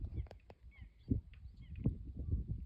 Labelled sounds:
Common Buzzard (Buteo buteo)
- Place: Skäggaudd, Värmdö, Stockholms län, Sweden
- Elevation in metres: 0
- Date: 2023-04-09 14:10